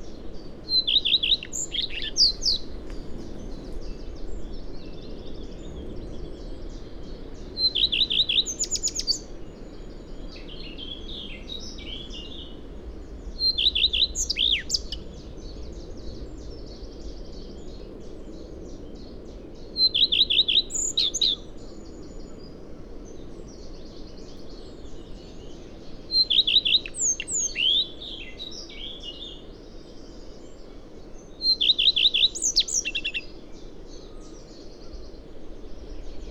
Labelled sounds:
Common Redstart (Phoenicurus phoenicurus)
- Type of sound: song